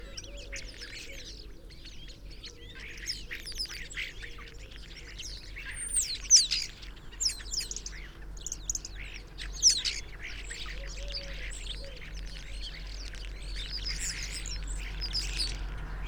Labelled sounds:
Common Starling (Sturnus vulgaris)
- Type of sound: call
- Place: Ryedale District (near Helperthorpe), North Yorkshire, England, United Kingdom
- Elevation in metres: 80
- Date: 2017-08-30 08:09